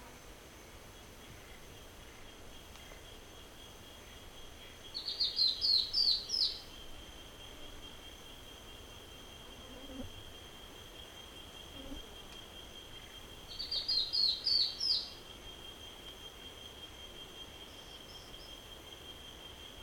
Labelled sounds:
Black-throated Antbird (Myrmophylax atrothorax)